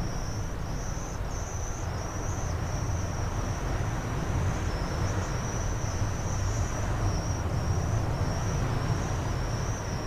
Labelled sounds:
White-rumped Swift (Apus caffer)